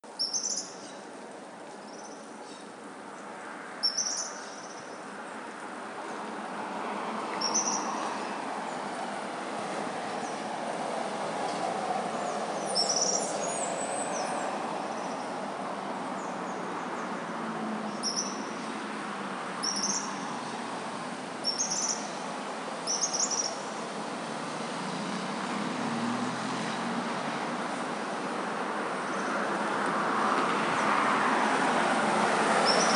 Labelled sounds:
Tropical Kingbird (Tyrannus melancholicus)
- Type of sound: song
- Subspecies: satrapa
- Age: adult
- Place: Res. Ducal, bou. Raúl Leoni, urb. Caurimare, mun. Baruta, Ccs, Miranda, Venezuela
- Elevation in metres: 900
- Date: 2020-03-30 16:24